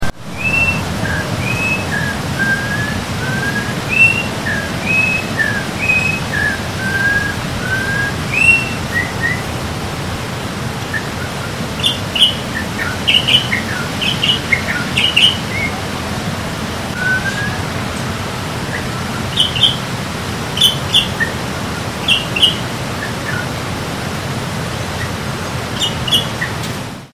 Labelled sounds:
Campo Troupial (Icterus jamacaii)
- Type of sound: song
- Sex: male
- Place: Comandatuba Island, Una, Bahia, Brazil
- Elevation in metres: 0
- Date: 2011-10-16 10:00